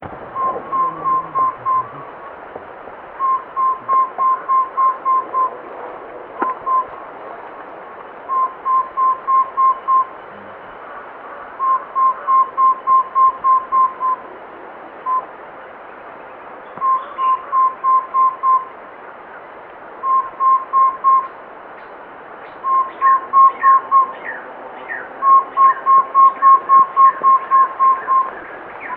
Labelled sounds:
White-spotted Flufftail (Sarothrura pulchra)
- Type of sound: call
- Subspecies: pulchra
- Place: Kakum National Park, Ghana
- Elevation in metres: 150
- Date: 2012-03-09 17:22